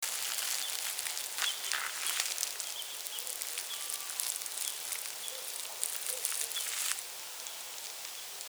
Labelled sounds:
Parrot Crossbill (Loxia pytyopsittacus)
- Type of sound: flight call
- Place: Osetnik, Gmina Choczewo, pomorskie, Poland
- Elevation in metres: 10
- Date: 2018-01-09 10:00